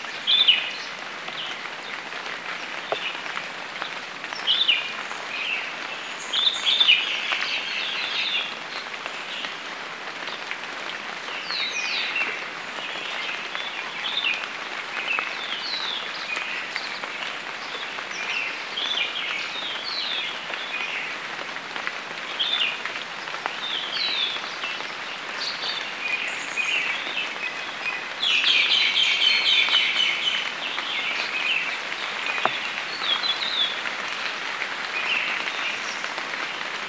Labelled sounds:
Common Myna (Acridotheres tristis)